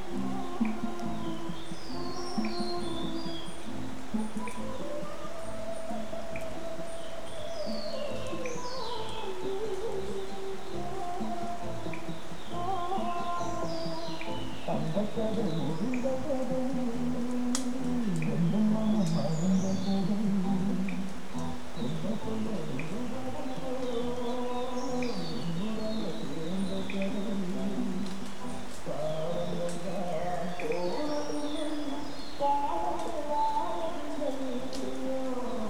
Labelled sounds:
White-bellied Blue Robin (Sholicola albiventris)
- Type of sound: song